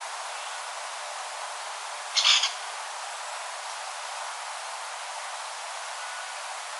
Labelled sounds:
Great Spotted Woodpecker (Dendrocopos major)
- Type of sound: call
- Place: Augsburg, Lech km 47, 0--km 50, 4, Germany
- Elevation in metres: 500
- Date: 2013-09-21 17:00
- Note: in mixed forest near a riverside....sound was trapped